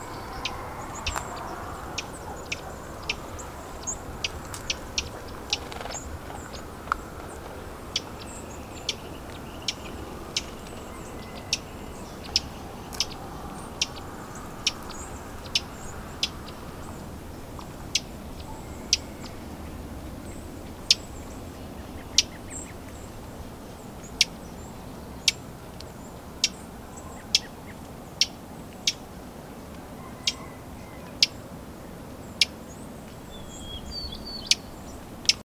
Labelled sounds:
Red Fox Sparrow (Passerella iliaca)